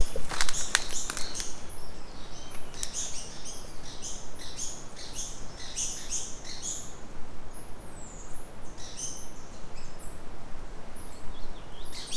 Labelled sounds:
Crested Ant Tanager (Habia cristata)
- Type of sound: song
- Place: Reserva Natural Cerro El Ingles, Valle del Cauca, Colombia
- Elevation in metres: 2100
- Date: 2013-05-13 08:30
- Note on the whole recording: Grabado camino hacia el refugio, grabado desde el borde del camino en bosque secundario al lado de una quebrada, a 30 m del micrófono (interno). No. de catálogo OHM879